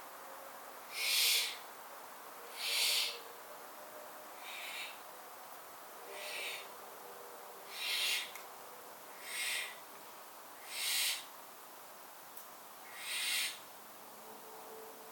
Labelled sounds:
Western Barn Owl (Tyto alba)